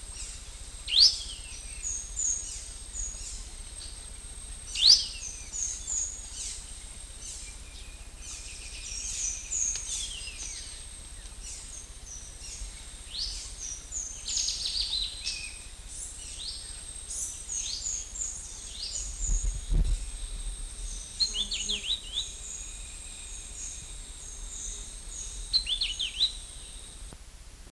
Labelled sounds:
White-winged Shrike-Tanager (Lanio versicolor)